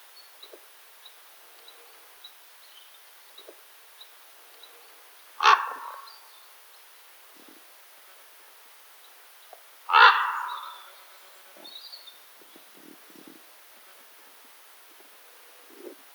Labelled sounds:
Northern Raven (Corvus corax)
- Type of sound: call
- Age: adult
- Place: Vierhouterbosch, Netherlands
- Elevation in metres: 60
- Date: 2020-05-08 09:33